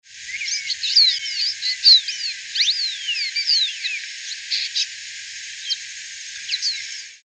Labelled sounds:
Marsh Seedeater (Sporophila palustris)
- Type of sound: song
- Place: Alvear, Corrientes, Argentina
- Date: 2003-12-04